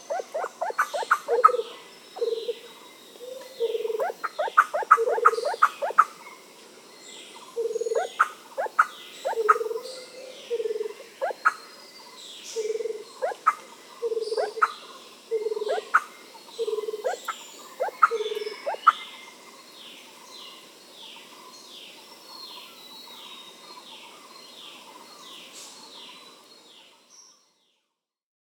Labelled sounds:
Black Laughingthrush (Melanocichla lugubris)
- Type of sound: song